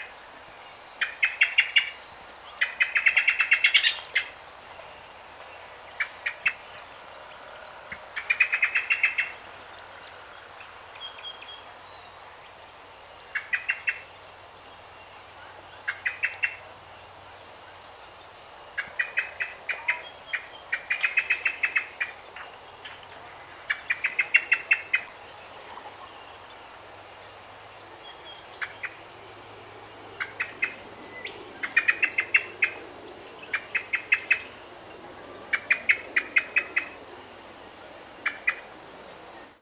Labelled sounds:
Common Blackbird (Turdus merula)
- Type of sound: alarm call